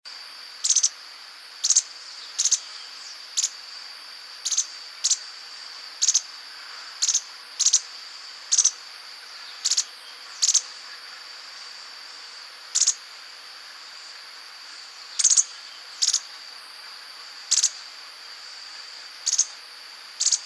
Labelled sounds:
Olive Spinetail (Cranioleuca obsoleta)
- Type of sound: call
- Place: Cimento Rio Branco, Rio Branco do Sul, Paraná, Brazil
- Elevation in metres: 1020
- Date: 1995-02-17 6:00
- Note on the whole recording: DCB 063-3